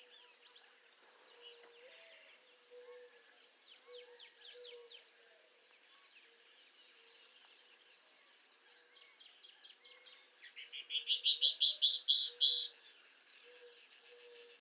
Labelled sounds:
Canyon Wren (Catherpes mexicanus)